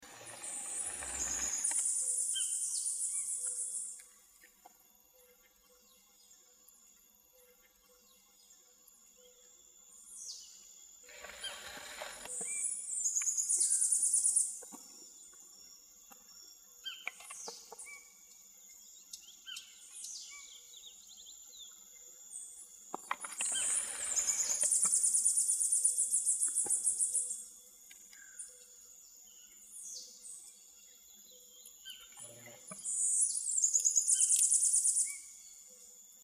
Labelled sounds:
Slate-colored Seedeater (Sporophila schistacea)
- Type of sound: song
- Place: Garimpinho, Araguaína, TO, Brazil
- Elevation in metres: 190
- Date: 2015-04-07 10:30